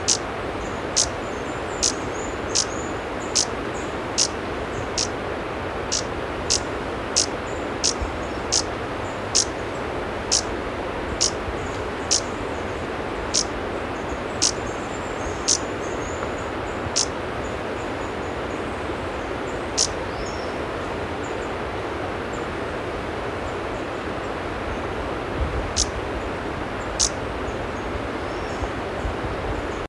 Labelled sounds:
Amethyst-throated Sunangel (Heliangelus amethysticollis)
- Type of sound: call